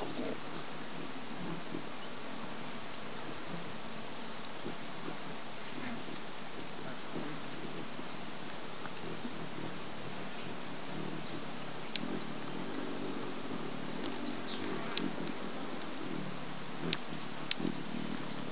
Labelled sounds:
Horned Sungem (Heliactin bilophus)
- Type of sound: song